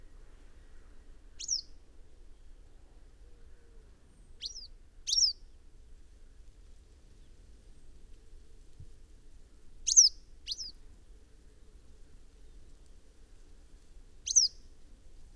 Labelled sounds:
Western Yellow Wagtail (Motacilla flava)
- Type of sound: call, flight call
- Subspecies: flavissima
- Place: Ryedale District (near West Lutton), North Yorkshire, England, United Kingdom
- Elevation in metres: 90
- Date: 2018-07-17 06:40